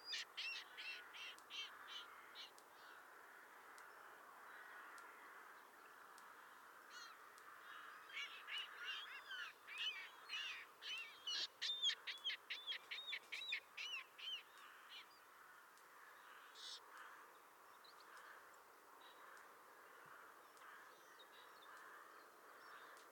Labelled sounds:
Common Gull (Larus canus)
- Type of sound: call